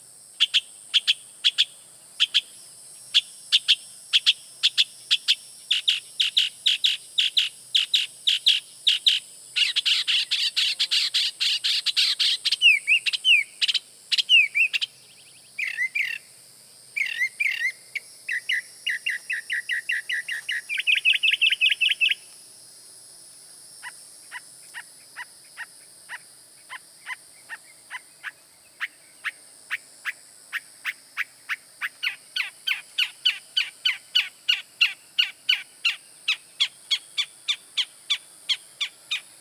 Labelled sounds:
Northern Mockingbird (Mimus polyglottos)
- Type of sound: song